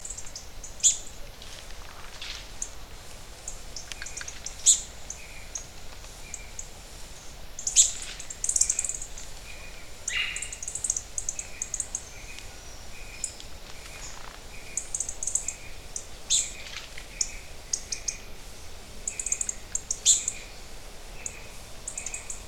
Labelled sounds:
Golden-crowned Warbler (Basileuterus culicivorus)
- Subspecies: azarae